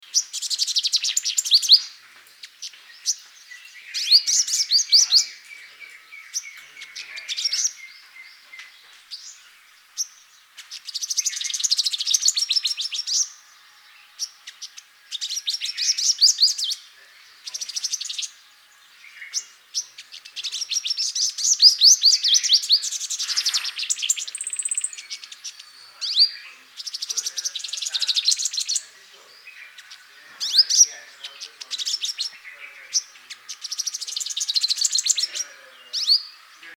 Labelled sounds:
Purple Sunbird (Cinnyris asiaticus)
- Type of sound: song
- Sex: male
- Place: Bhuj, Kutch, Gujarat, India
- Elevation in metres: 110
- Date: 2016-01-25 14:51